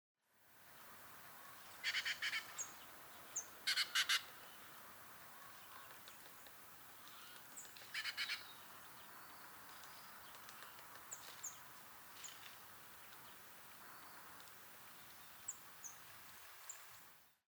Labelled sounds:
Oak Titmouse (Baeolophus inornatus)
- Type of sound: call
- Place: Hollenbeck Canyon Trail, Jamul, San Diego County, California, United States
- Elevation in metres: 240
- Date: 2012-11-08 10:39